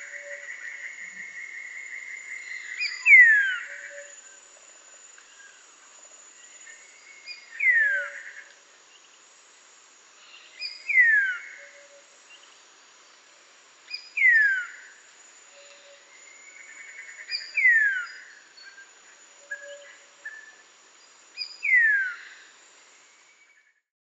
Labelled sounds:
Slate-colored Grosbeak (Saltator grossus)
- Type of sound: song